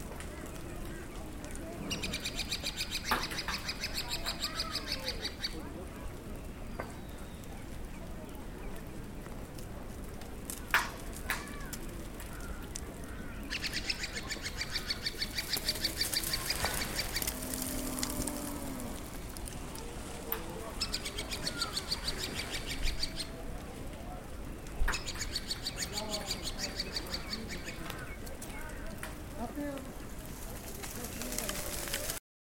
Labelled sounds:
Brown-fronted Woodpecker (Dendrocoptes auriceps)
- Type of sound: call